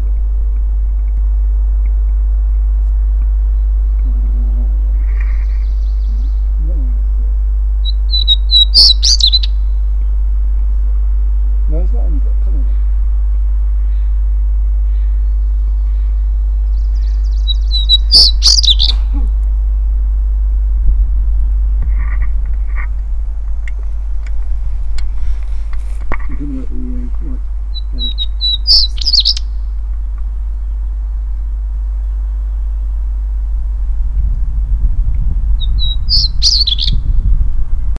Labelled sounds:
White-bellied Redstart (Luscinia phaenicuroides)
- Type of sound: song